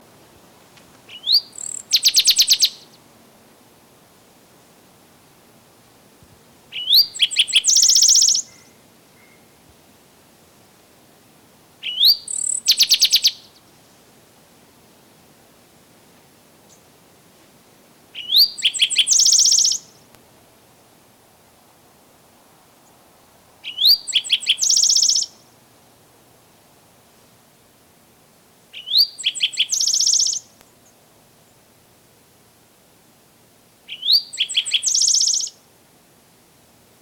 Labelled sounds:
Collared Towhee (Pipilo ocai)
- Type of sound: song
- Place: Cerro San Felipe (La Cumbre), Oaxaca, Mexico
- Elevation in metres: 2600
- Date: 2001-03-21 08:30
- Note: ID certainty 100%. (Archiv. tape 125 side A track 42 seq. A)